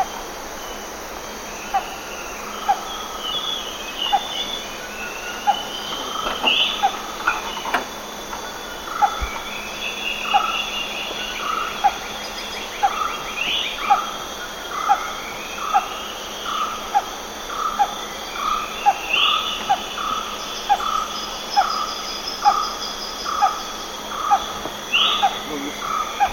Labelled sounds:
Red-throated Barbet (Psilopogon mystacophanos)
- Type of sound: call